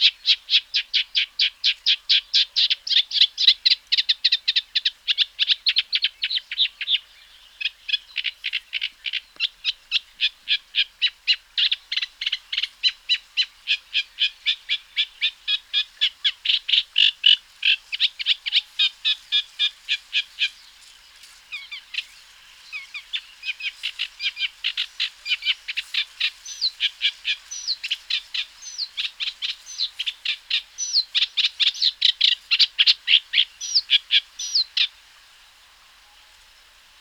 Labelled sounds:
Eurasian Reed Warbler (Acrocephalus scirpaceus)
- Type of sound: song